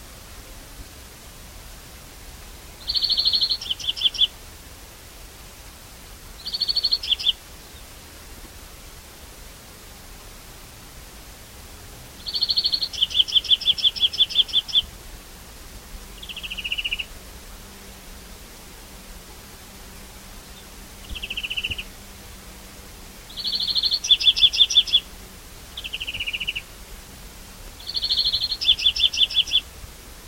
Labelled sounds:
European Greenfinch (Chloris chloris)
- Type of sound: song